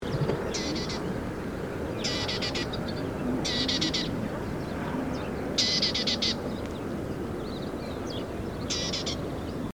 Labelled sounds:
Lesser Whitethroat (Curruca curruca)
- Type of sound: call
- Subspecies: halimodendri
- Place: Al Batinah North Governorate, Oman
- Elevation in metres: 10
- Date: 2018-11-10 08:00